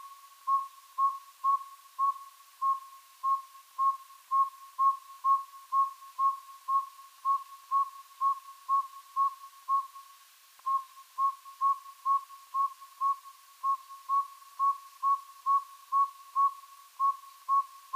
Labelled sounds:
Northern Saw-whet Owl (Aegolius acadicus)